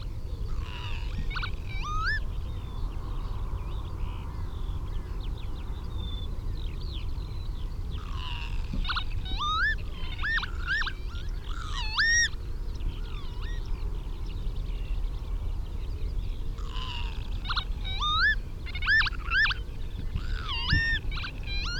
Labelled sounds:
Northern Lapwing (Vanellus vanellus)
- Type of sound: song